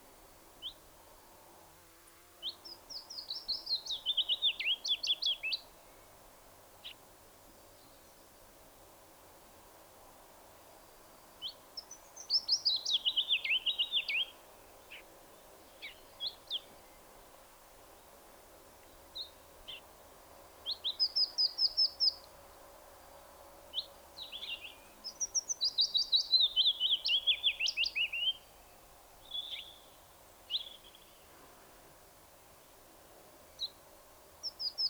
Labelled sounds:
Willow Warbler (Phylloscopus trochilus)
- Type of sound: song